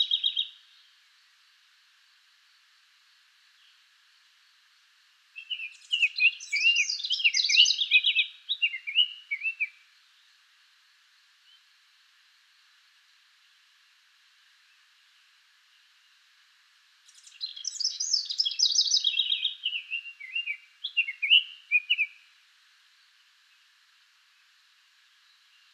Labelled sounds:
Summer Tanager (Piranga rubra)
- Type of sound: song